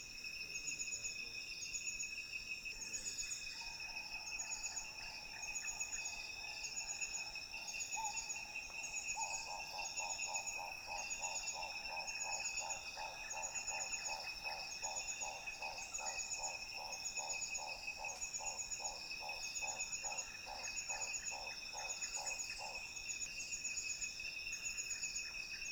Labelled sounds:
Yellow-billed Turaco (Tauraco macrorhynchus)
- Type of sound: song
- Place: Gola Rainforest NP, Sierra Leone
- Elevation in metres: 280
- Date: 2023-02-03 06:42